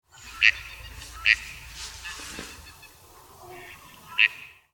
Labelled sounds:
Gadwall (Mareca strepera)
- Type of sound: song
- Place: Huddinge, Huddinge Municipality, Stockholms län, Sweden
- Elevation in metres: 30
- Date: 2019-05-04 21:45
- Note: Filtered